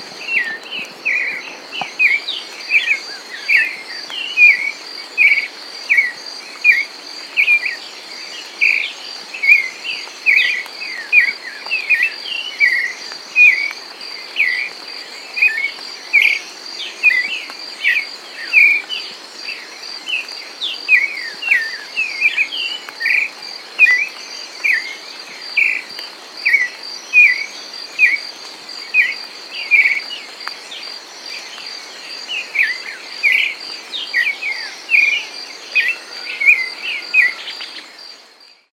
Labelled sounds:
Maranon Thrush (Turdus maranonicus)
- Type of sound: song